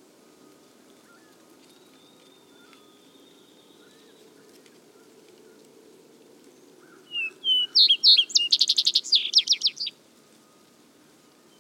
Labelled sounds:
Vesper Sparrow (Pooecetes gramineus)
- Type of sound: song